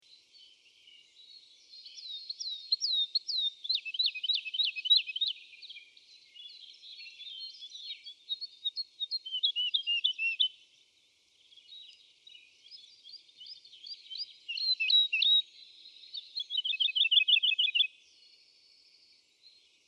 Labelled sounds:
Woodlark (Lullula arborea)